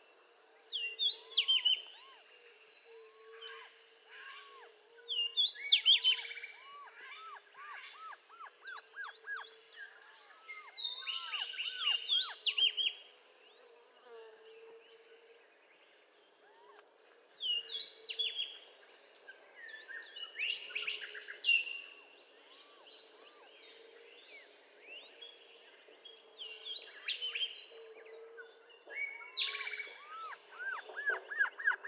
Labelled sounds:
Citreoline Trogon (Trogon citreolus)
- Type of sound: song